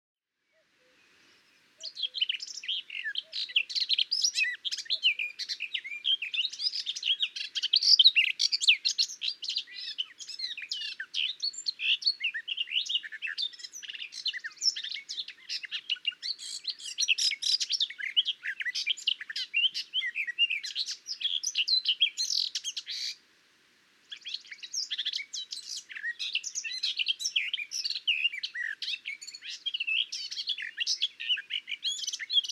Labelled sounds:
Garden Warbler (Sylvia borin)
- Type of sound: song
- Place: Saint-Christophe-en-Oisans, Isère, Rhône-Alpes, France
- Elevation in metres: 2400
- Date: 2011-05-17